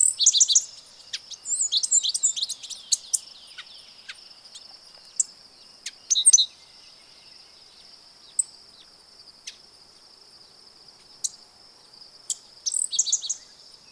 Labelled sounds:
Five-striped Sparrow (Amphispizopsis quinquestriata)